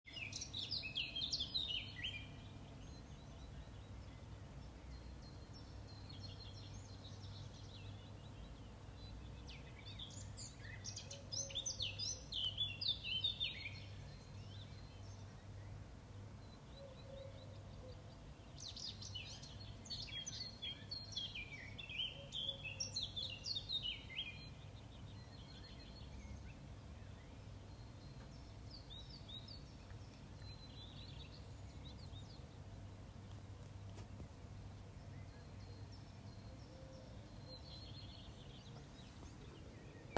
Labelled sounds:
Eurasian Blackcap (Sylvia atricapilla)
- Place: Garden, Poland
- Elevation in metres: 143
- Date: 2022-04-30 06:30
- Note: It was in the morning in the garden